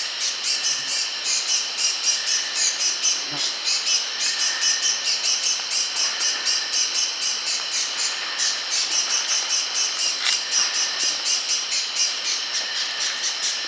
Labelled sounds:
White-bellied Erpornis (Erpornis zantholeuca)
- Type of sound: begging call